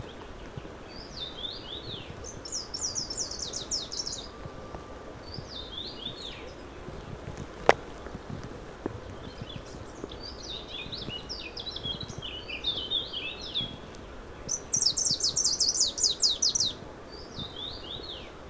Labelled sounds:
Greenish Warbler (Phylloscopus trochiloides)
- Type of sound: song
- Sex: male
- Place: Hel, Powiat pucki, Pomorskie, Poland
- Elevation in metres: 10
- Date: 2023-05-31 07:00